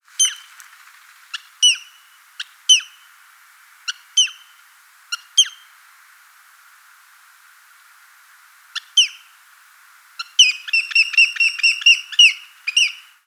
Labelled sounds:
Chilean Flicker (Colaptes pitius)
- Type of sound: alarm call, flight call
- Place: Quebrada Perro Muerto, Santiago, Región Metropolitana, Chile
- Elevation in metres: 1700
- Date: 2017-07-30 10:00
- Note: The bird was seen over a dried tree, singing the first part of the record and later fly out singing the last part